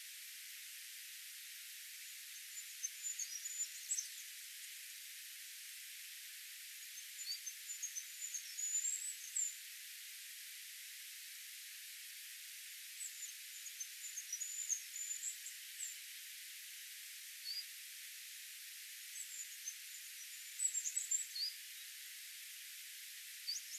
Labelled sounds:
Goldcrest (Regulus regulus)
- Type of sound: song